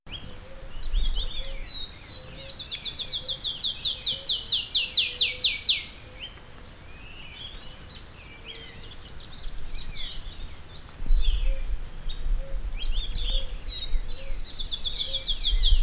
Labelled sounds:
Buff-rumped Warbler (Myiothlypis fulvicauda)
- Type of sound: song
- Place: Camino de Peñas Blancas, Torti, Panama
- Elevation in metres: 200
- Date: 2018-03-22 07:50
- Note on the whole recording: Many full songs, plus some incomplete ones